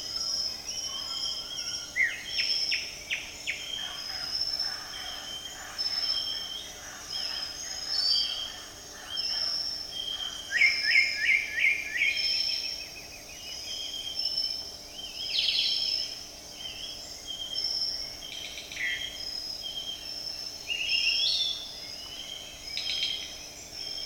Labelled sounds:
Lawrence's Thrush (Turdus lawrencii)